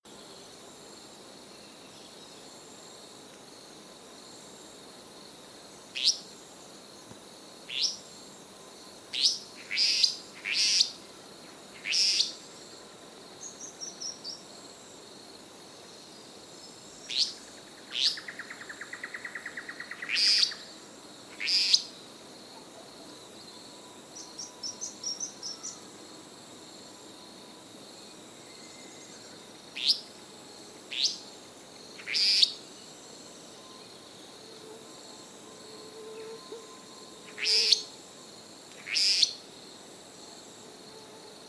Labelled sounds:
Restless Flycatcher (Myiagra inquieta)
- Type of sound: call
- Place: Armstrong Creek, Moreton Bay Regional, Queensland, Australia
- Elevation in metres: 60
- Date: 2018-04-24 16:00
- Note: Single bird calling in late-afternoon Filtered out background hum <300 khz